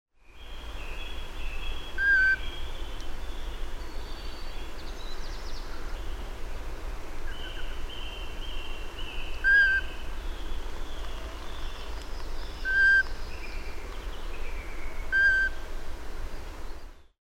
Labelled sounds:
Eurasian Pygmy Owl (Glaucidium passerinum)
- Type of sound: call
- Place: Wallonie, Belgium
- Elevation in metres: 200
- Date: 2021-03-22 00:00
- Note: Exact location not disclosed